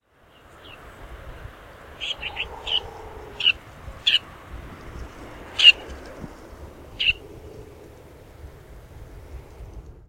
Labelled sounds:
Rock Sandpiper (Calidris ptilocnemis)
- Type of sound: flight call
- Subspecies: ptilocnemis
- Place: St. Paul Island, Alaska, United States
- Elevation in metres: 2
- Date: 2012-08-10 20:58